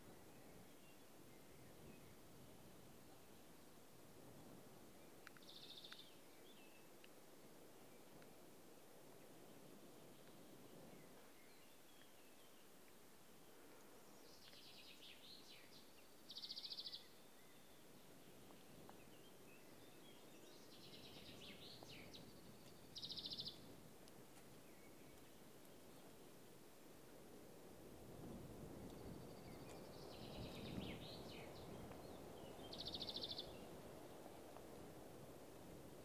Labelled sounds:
Eastern Bonelli's Warbler (Phylloscopus orientalis)
- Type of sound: song